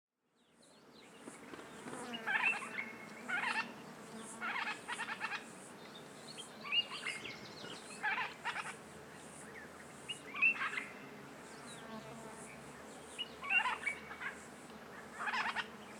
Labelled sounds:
Dark-capped Bulbul (Pycnonotus tricolor)
- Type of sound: call, song
- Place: Mogalakwena (near Melk River), Waterberg District Municipality, Limpopo, South Africa
- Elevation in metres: 1200
- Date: 2023-09-11 06:30